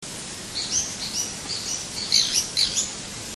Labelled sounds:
Crested Ant Tanager (Habia cristata)
- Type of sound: call
- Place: Clarita Botero, Ibagué, Tolima, Colombia
- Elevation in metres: 1700
- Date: 2006-08-18 8:24